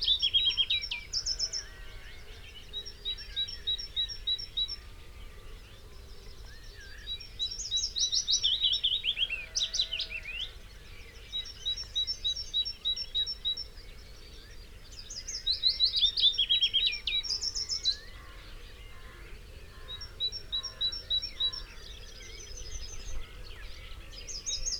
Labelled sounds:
Willow Warbler (Phylloscopus trochilus)
- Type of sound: song